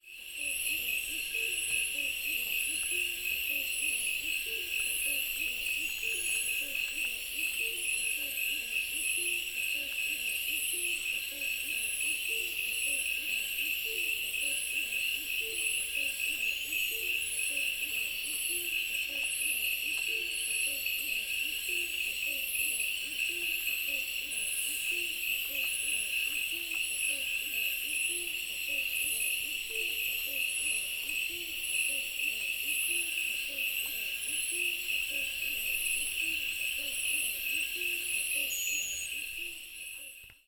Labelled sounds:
Nkulengu Rail (Himantornis haematopus)
- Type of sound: song
- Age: adult
- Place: Ouesso, Sangha, Congo (Brazzaville)
- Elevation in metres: 500
- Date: 2019-10-03 21:00
- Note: Nkulengu rail would some nights sing around the imbalanga station although rather uncommonly. when playback was used however, several birds would react from their roosting places but could never be lured in